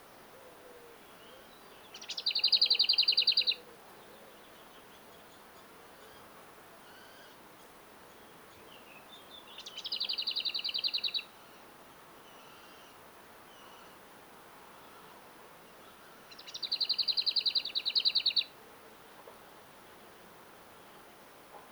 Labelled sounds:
Lesser Whitethroat (Curruca curruca)
- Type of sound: song
- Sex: male
- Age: adult
- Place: Ramerupt, Aube, Grand Est, France
- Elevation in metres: 120
- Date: 2020-04-24 11:30